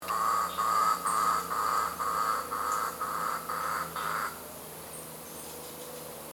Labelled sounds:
Chestnut-bellied Cuckoo (Coccyzus pluvialis)
- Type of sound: call
- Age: adult
- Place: Drapers, Portland Parish, Jamaica
- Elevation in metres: 130
- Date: 2022-12-19 16:00
- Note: about 15m away in hotel gardens surrounded by forest